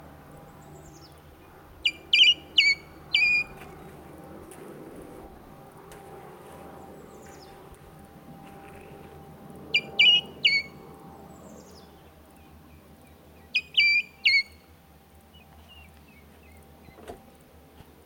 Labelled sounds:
Buff-crested Bustard (Lophotis gindiana)
- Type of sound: song
- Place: Samburu National Reserve, Kenya
- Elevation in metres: 900
- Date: 2023-04-07 10:00